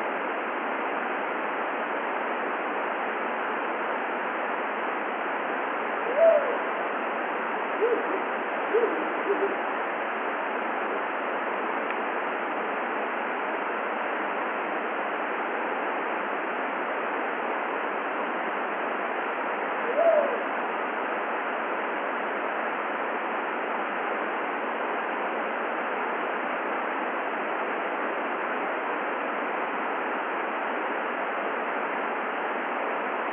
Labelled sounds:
African Wood Owl (Strix woodfordii)
- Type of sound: call